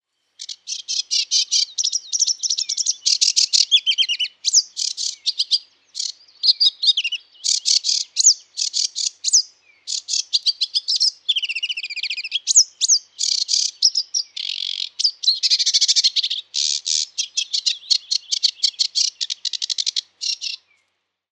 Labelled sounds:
Sedge Warbler (Acrocephalus schoenobaenus)
- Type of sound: song
- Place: Rönnholmen, Västerbottens län, Sweden
- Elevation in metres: 0
- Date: 2023-05-19 07:00